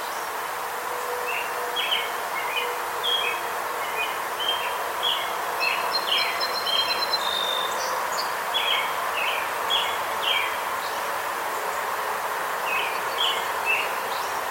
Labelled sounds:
Song Sparrow (Melospiza melodia)
- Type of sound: song